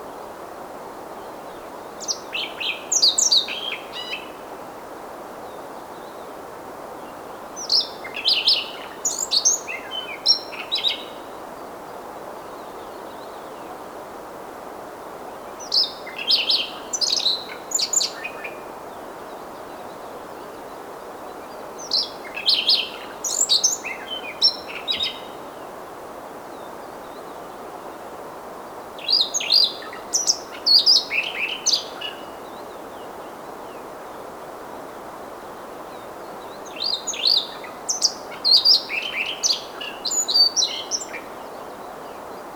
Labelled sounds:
Siberian Rubythroat (Calliope calliope)